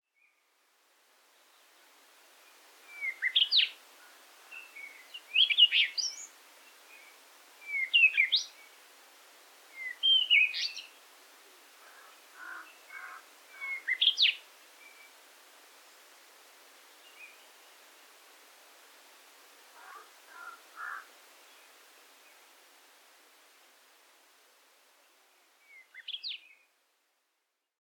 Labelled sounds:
Cape Robin-Chat (Cossypha caffra)
- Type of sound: song
- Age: adult
- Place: City of Matlosana (near Klerksdorp), Southern DC, North West, South Africa
- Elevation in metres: 1300
- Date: 2021-07-17 15:00
- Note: Singing in from an urban stand overgrown with thorn trees